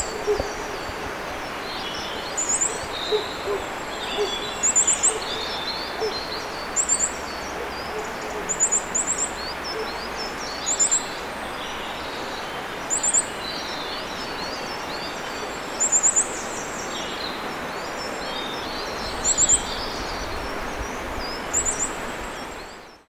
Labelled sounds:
Coal Tit (Periparus ater)
- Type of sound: call